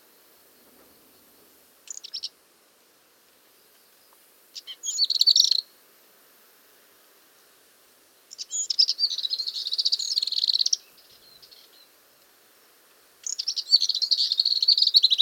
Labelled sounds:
Marmora's Warbler (Curruca sarda)
- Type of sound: song